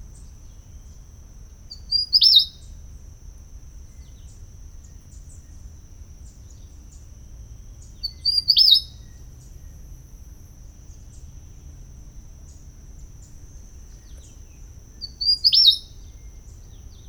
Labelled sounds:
Isthmian Wren (Cantorchilus elutus)
- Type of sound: song